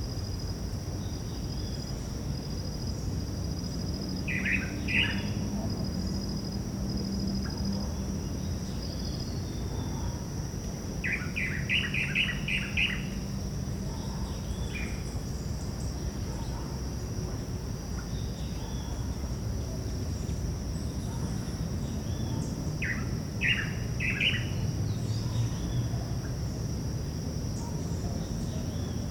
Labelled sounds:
Blue Manakin (Chiroxiphia caudata)